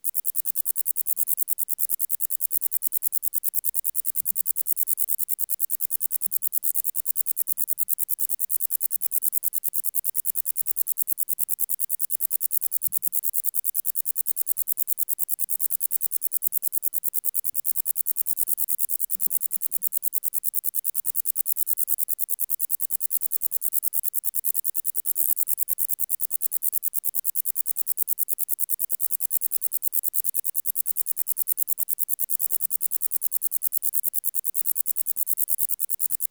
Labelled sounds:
Croatian Meadow Bush-cricket (Bicolorana kraussi)
- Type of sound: calling song